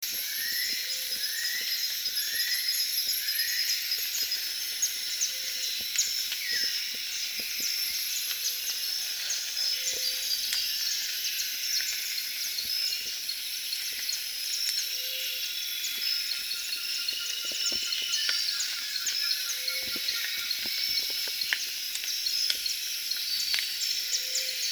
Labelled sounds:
Pale-rumped Swift (Chaetura egregia)
- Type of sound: flight call
- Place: Purus River, Boca do Acre, State of Amazonas, Brazil
- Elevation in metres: 150
- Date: 2017-06-24 06:30